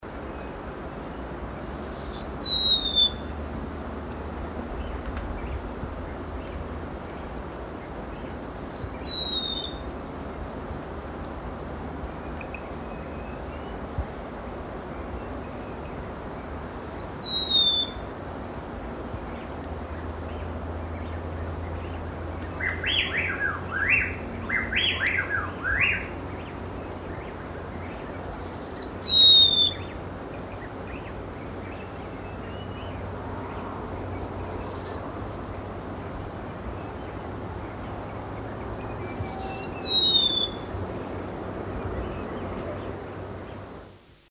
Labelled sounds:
Buff-breasted Mountain Tanager (Dubusia taeniata)
- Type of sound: song
- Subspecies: taeniata
- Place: Zamora-Chinchipe: Reserva Tapichalaca, Ecuador
- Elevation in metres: 2580
- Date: 2006-09-28 07:40